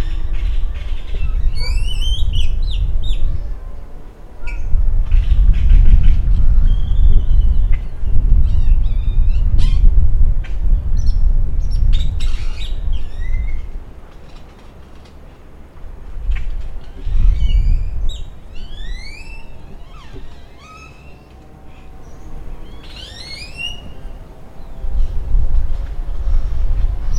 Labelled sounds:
Great-tailed Grackle (Quiscalus mexicanus)